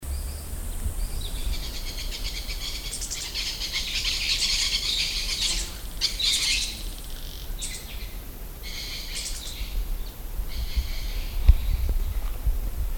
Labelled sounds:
Maroon-bellied Parakeet (Pyrrhura frontalis)
- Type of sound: call
- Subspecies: frontalis
- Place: Parque Nacional Itatiaia (Hotel Simon), Rio de Janeiro, Brazil
- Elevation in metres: 1080
- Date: 2004-02-19